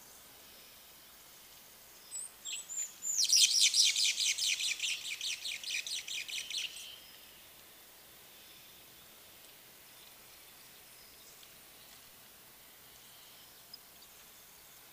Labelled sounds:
California Towhee (Melozone crissalis)